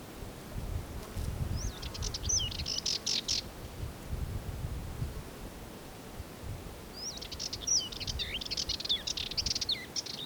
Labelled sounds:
Sardinian Warbler (Curruca melanocephala)
- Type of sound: song
- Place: Conceição de Tavira, Tavira, Faro, Portugal
- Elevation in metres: 90
- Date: 2019-03-02 14:53